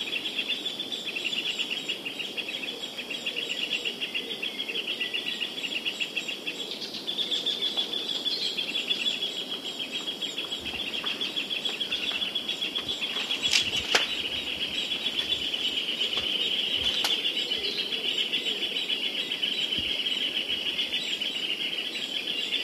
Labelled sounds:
Spot-breasted Heleia (Heleia muelleri)